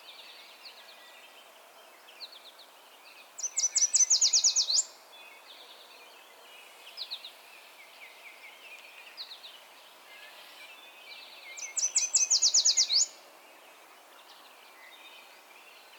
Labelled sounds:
American Yellow Warbler (Setophaga aestiva)
- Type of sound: song
- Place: Moose Hill Wildlife Sanctuary, Sharon, Norfolk County, Massachusetts, United States
- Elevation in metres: 110
- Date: 2016-05-11 05:48
- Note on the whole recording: Bird singing from medium height in a tree next to a field